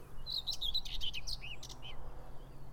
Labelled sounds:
Common Whitethroat (Curruca communis)
- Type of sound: song
- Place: Great Britain, North Yorkshire, England, United Kingdom
- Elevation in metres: 30
- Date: 2020-05-04 08:30